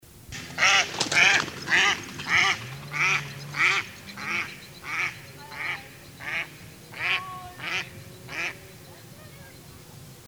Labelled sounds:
Mallard (Anas platyrhynchos)
- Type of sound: call
- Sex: female
- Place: Trønninge Mose, Denmark
- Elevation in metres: 7
- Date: 1983-03-26
- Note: Tape ref. A_286-290